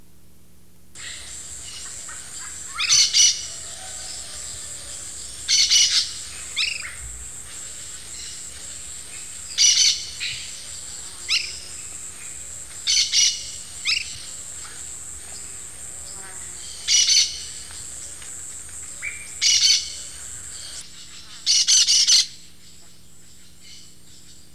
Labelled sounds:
Tui Parakeet (Brotogeris sanctithomae)
- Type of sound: call
- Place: Cocha Juarez, Manu National Park, Dpto. Madre de Dios, Peru